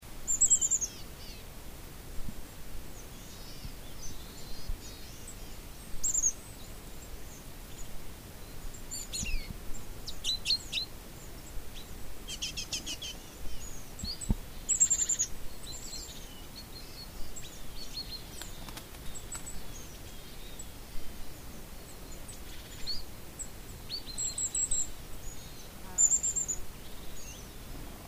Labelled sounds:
European Crested Tit (Lophophanes cristatus)
- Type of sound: alarm call, call
- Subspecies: cristatus
- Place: 57°59'41.84'N 24°56'57.06'E, Latvia
- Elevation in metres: 60
- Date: 2009-08-06 08:00